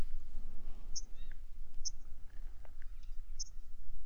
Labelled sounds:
Arctic Warbler (Phylloscopus borealis)
- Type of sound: call
- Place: Lamaiin Hiid, Saixan-Ovoo, Dundgovi, Mongolia
- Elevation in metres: 1300
- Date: 2023-05-27 09:58